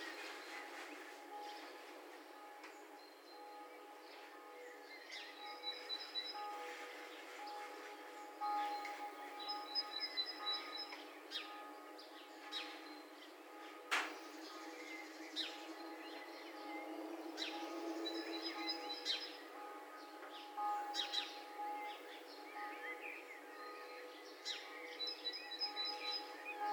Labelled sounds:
House Sparrow (Passer domesticus)